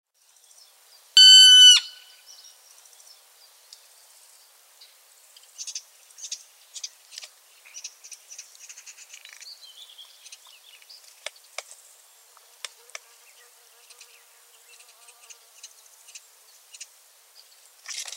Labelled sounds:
Black Woodpecker (Dryocopus martius)
- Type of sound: call
- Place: Lümanda vald, Saaremaa, Estonia
- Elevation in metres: 0
- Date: 2017-07-16 08:36
- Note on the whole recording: Foraging in nearby tree. First call probably not complete. Three calls in total. Beginning, 01:34, 04:00 Recorded from webcam Beaver (Kobras), Lümanda vald, Saaremaa, Estonia